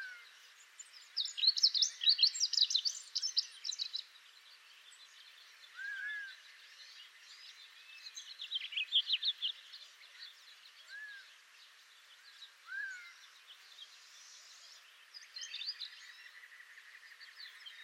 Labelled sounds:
Lazuli Bunting (Passerina amoena)
- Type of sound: song